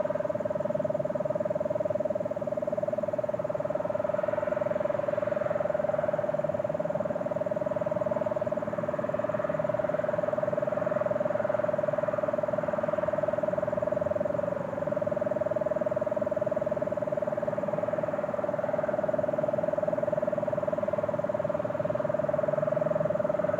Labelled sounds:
Lesser Nighthawk (Chordeiles acutipennis)
- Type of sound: song